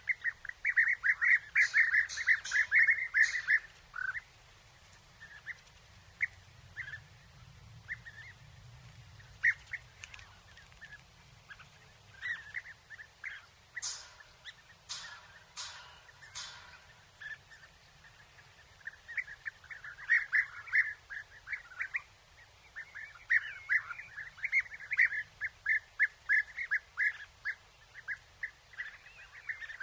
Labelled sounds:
European Bee-eater (Merops apiaster)